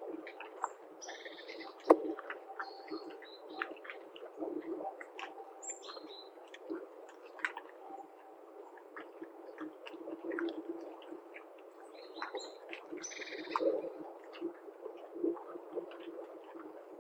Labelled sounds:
Great Tit (Parus major)
- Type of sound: call